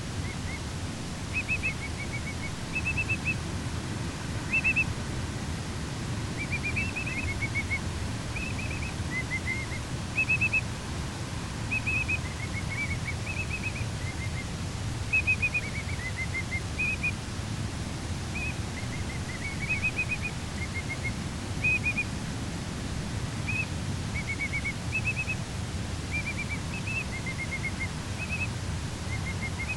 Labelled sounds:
Eurasian Whimbrel (Numenius phaeopus)
- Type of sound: nocturnal flight call